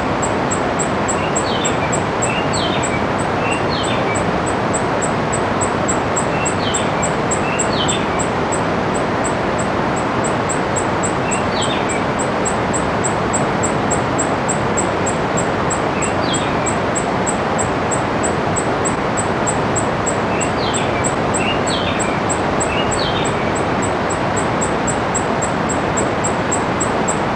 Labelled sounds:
Geoffroy's Daggerbill (Schistes geoffroyi)
- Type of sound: call